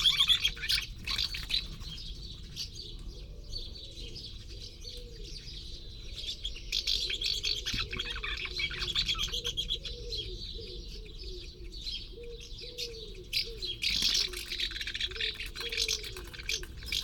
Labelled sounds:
Common House Martin (Delichon urbicum)